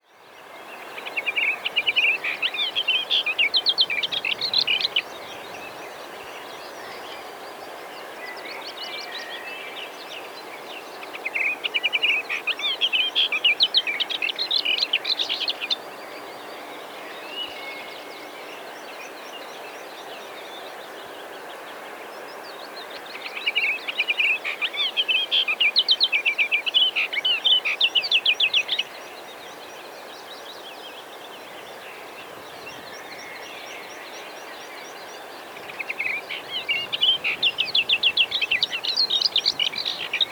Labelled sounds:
Booted Warbler (Iduna caligata)
- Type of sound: song
- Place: Vuosaari, Helsinki, Uusimaa, Finland
- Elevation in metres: 20
- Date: 2020-06-15 03:20